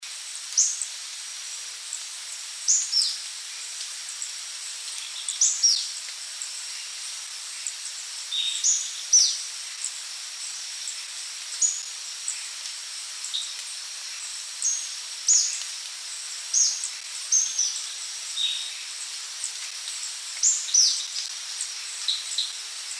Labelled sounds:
Whiskered Myiobius (Myiobius barbatus)
- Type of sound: song
- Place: Ubatuba, SP. Prumirim, Brazil
- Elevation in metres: 100
- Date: 1995-01-02 08:00
- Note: Unidentified till Eduardo Gelli suggested Myiobius barbatus 2 weeks ago. The call is the same as a recording by Edson Endrigo included in our DVD-ROM and Nick Athanas' XC15697